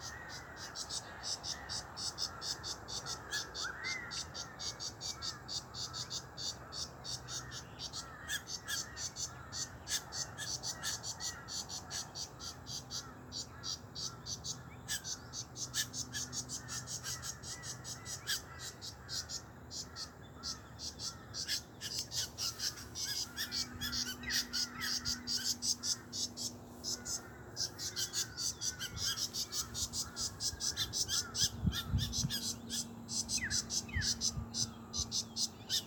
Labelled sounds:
White-browed Scrubwren (Sericornis frontalis)
- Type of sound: alarm call